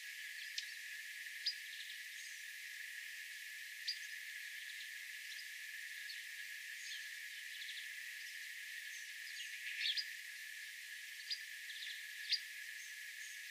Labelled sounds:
European Pied Flycatcher (Ficedula hypoleuca)
- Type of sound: call